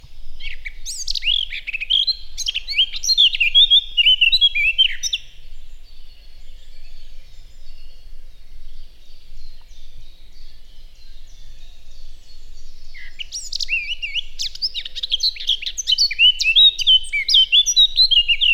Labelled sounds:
Eurasian Blackcap (Sylvia atricapilla)
- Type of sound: song
- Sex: male
- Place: Biebrza Marshes, Poland
- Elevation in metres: 110
- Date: 2018-04-29 05:05